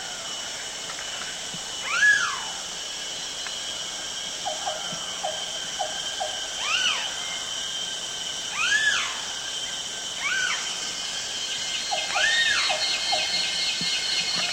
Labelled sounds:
Banded Broadbill (Eurylaimus javanicus)
- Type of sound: song